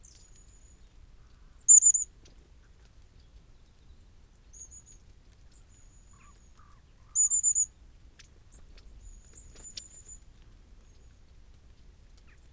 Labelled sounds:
Long-tailed Tit (Aegithalos caudatus)
- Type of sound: call